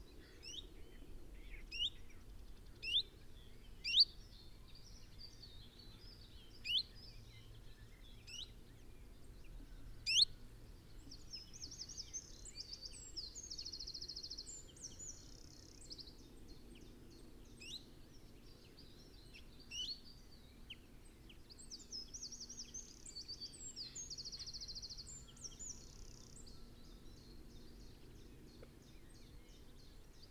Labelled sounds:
Common Chiffchaff (Phylloscopus collybita)
- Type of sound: call
- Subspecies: collybita
- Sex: male
- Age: adult
- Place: Ryedale District (near West Lutton), North Yorkshire, England, United Kingdom
- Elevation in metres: 100
- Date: 2022-04-17 06:34
- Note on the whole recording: Chiffchaff call ... not edited ...background noise